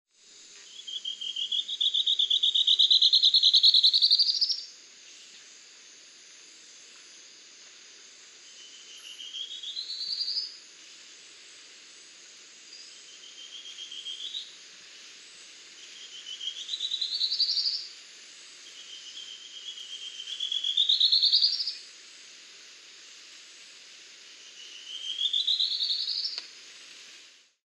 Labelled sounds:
Wedge-billed Woodcreeper (Glyphorynchus spirurus)
- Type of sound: song
- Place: Mozeskreek area, W Suriname, Suriname
- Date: 2012-03-14